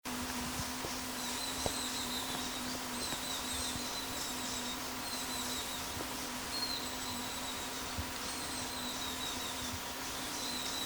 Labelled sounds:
Yellow-bellied Tyrannulet (Ornithion semiflavum)
- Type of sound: song
- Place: Rio Bravo Research Area, Orange Walk Dist., Belize
- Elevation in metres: 100
- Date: 1994-02-27
- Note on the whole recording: Two birds countersinging